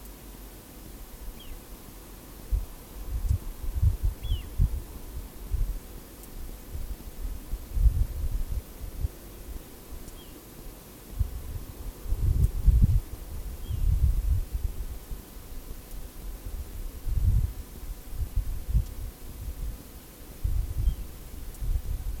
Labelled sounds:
Little Ringed Plover (Charadrius dubius)
- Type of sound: flight call, nocturnal flight call
- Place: Chesterton, Cambridge, United Kingdom
- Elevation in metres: 10
- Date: 2018-08-20 00:55
- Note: Five flight calls, including second call which is quite loud, and reminiscent of Oystercatcher